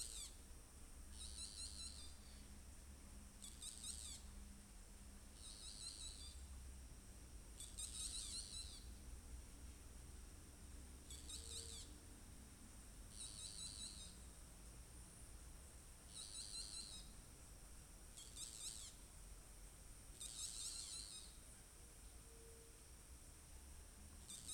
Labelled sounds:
Boat-billed Flycatcher (Megarynchus pitangua)
- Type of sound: song